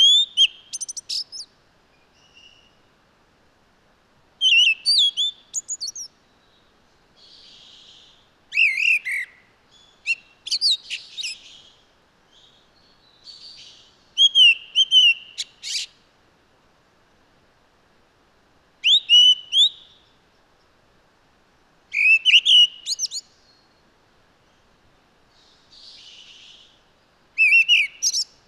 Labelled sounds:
Grey-winged Blackbird (Turdus boulboul)
- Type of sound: song